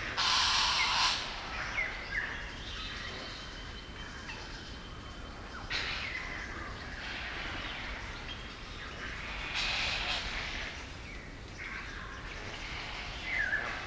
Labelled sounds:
Satin Bowerbird (Ptilonorhynchus violaceus)
- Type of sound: call